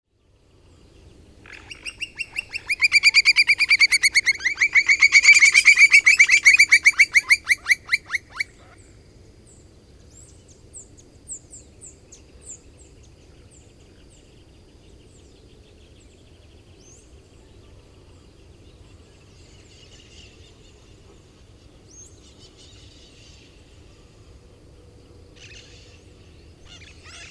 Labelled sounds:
Campo Flicker (Colaptes campestris)
- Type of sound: duet, song
- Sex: female, male
- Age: adult
- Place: Queimados, Rio de Janeiro, Brazil
- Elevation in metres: 60
- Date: 2020-08-27 08:23
- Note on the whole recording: Display espontâneo do casal